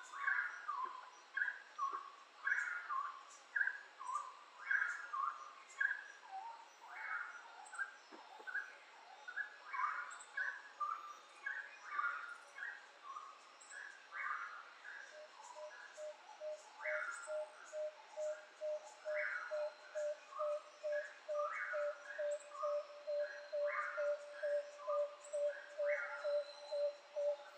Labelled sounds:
Tawny-bellied Screech Owl (Megascops watsonii)
- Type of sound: song